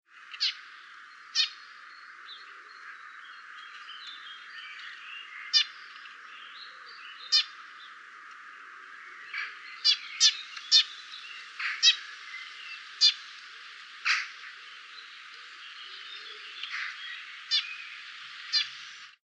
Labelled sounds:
Eurasian Tree Sparrow (Passer montanus)
- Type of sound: call
- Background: (Achtergrond: Kauw)
- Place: Westernieland, Groningen, Netherlands
- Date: 2008-05-10 19:50